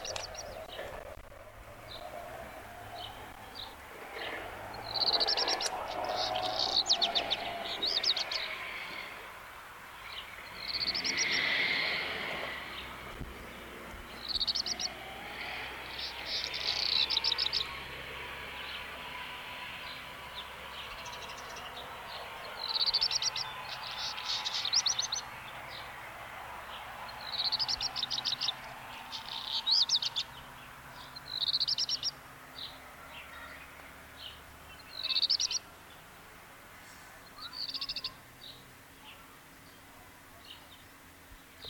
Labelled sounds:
Common Redstart (Phoenicurus phoenicurus)